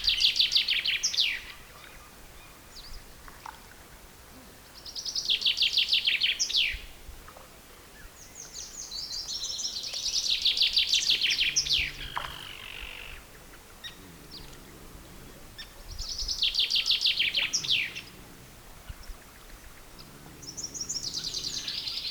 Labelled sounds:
Common Chaffinch (Fringilla coelebs)
- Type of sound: song